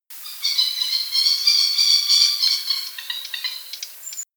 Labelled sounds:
Common Moorhen (Gallinula chloropus)
- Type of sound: alarm call, call
- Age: adult
- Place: Sumpf hi. Klingelbächel, near Thaining, Landsberg am Lech (near Thaining), Oberbayern, Bayern, Germany
- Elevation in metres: 650
- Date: 2021-09-10 09:18
- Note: seen even two juv. in this breeding area of Common Moorhen